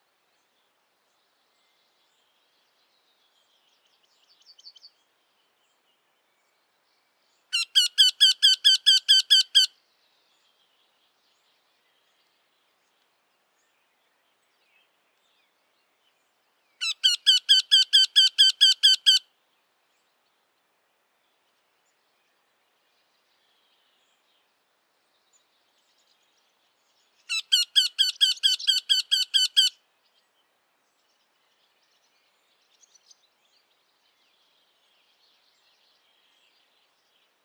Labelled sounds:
Eurasian Wryneck (Jynx torquilla)
- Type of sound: song